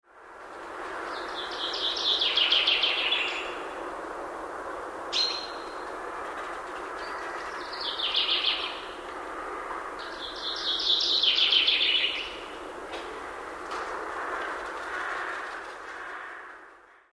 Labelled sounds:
Common Chaffinch (Fringilla coelebs)
- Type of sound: song, plastic song
- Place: Collinistrasse, Mannheim, Germany
- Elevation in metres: 97
- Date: 2012-02-12 7:40